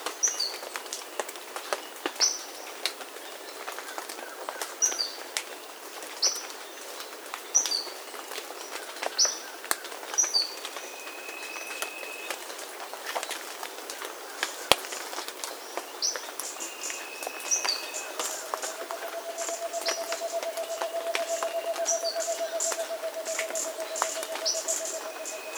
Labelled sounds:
Cloud-forest Screech Owl (Megascops marshalli)
- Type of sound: song